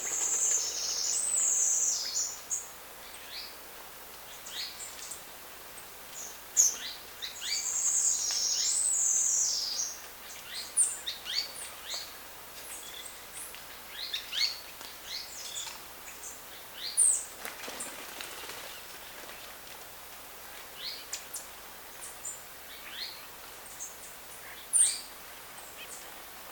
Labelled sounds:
Black-capped Tanager (Stilpnia heinei)
- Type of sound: call